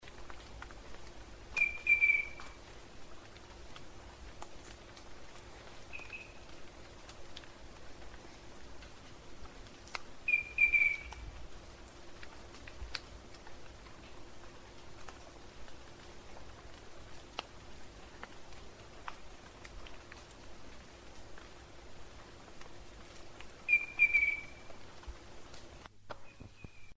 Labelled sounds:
Equatorial Antpitta (Grallaria saturata)
- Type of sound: song
- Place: Reserva Tapichalaca, Valladolid, Zamora-Chinchipe, Ecuador
- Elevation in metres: 2600
- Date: 2005-12-22 11:00